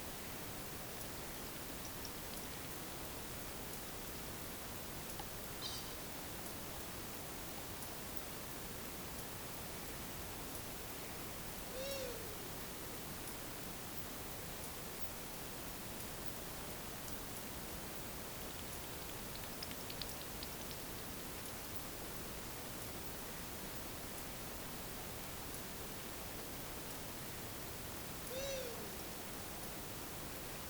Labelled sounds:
Long-eared Owl (Asio otus)
- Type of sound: song